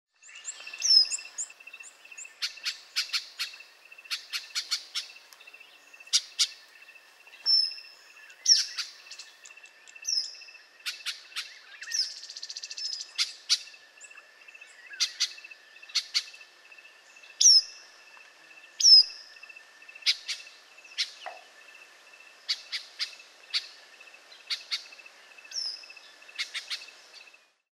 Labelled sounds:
Arnot's Chat (Myrmecocichla arnotti)
- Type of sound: call
- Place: Lukusuzi NP, Eastern province, Zambia
- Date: 2017-12-08 07:30